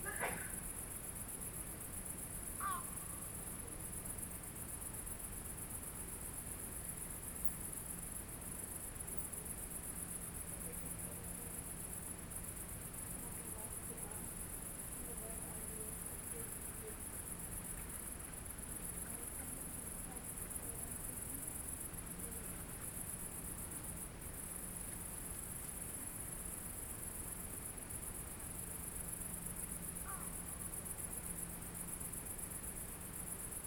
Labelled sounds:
Eurasian Bittern (Botaurus stellaris)